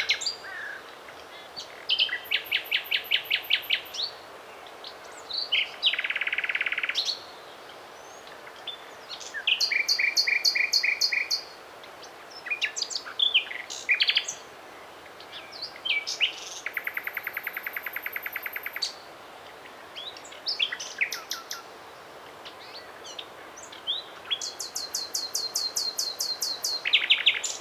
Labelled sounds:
Common Nightingale (Luscinia megarhynchos)
- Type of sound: song